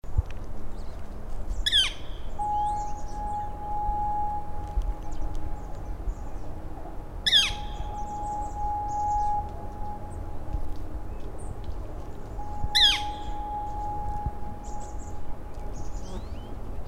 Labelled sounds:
Northern Flicker (Colaptes auratus)
- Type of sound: call
- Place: Rocky Point Bird Observatory, Metchosin, Vancouver Island, BC, Canada
- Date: 2012-08-13 09:25